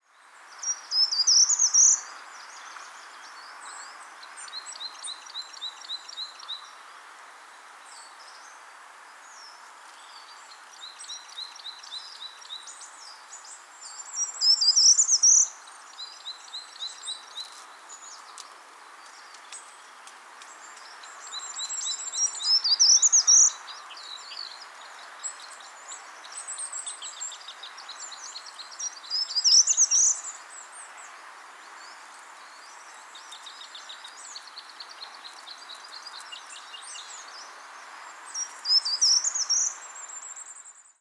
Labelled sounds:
Short-toed Treecreeper (Certhia brachydactyla)
- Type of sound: song
- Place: Puerto de Navacerrada, Cercedilla, Comunidad de Madrid, Spain
- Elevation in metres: 1700
- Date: 2016-08-19 11:50